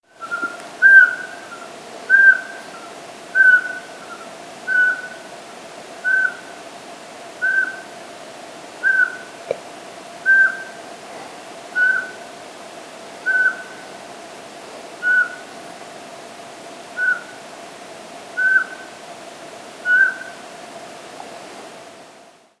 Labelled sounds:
Eurasian Pygmy Owl (Glaucidium passerinum)
- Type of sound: song
- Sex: male
- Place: Gmina Międzylesie, Kłodzko County, Lower Silesian Voivodeship, Poland
- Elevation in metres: 1000
- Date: 2013-09-28 16:30
- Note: Noise reduction and amplification. Audio extracted from video (Pentax K-5 II DSLR camera)